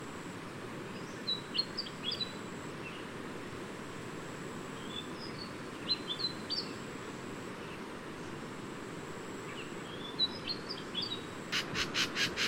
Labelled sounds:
Mangrove Honeyeater (Gavicalis fasciogularis)
- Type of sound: call
- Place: Armstrong Beach, Mackay Regional, Queensland, Australia
- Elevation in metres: 10
- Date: 2000-11-11 06:45
- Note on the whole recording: mangroves; several individuals of this species seen here at about the time of this recording but they were hidden when calling